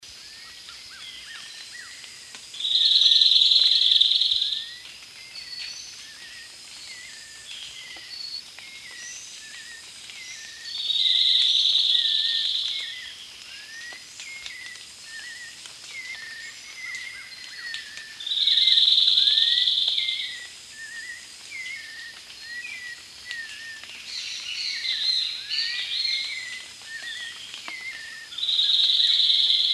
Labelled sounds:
Scalloped Antbird (Myrmoderus ruficauda)
- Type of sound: song
- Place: Serra do Ouro, Estação Ecológica de Murici, Murici, Alagoas, Brazil
- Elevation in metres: 440
- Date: 2002-10-13 5:30
- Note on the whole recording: DCB 432-5